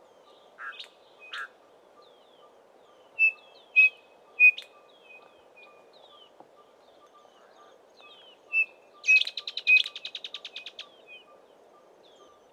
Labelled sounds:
Chinspot Batis (Batis molitor)
- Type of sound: song